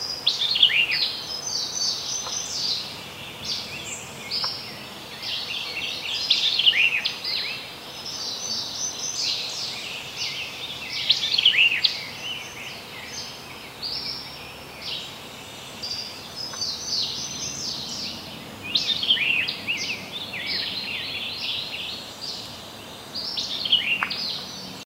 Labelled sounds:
White-eyed Vireo (Vireo griseus)
- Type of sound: song